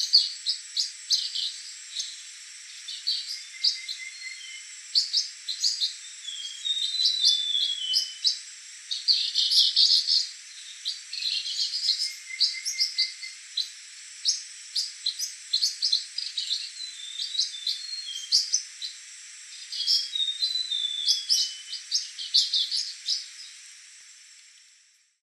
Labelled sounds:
Brown Fulvetta (Alcippe brunneicauda)